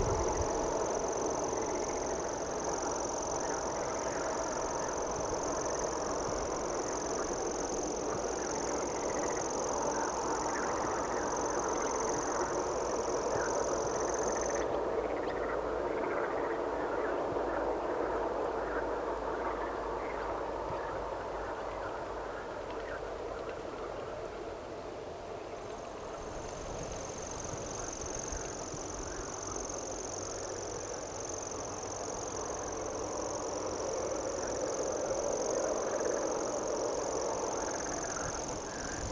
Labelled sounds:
Common Grasshopper Warbler (Locustella naevia)
- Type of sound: song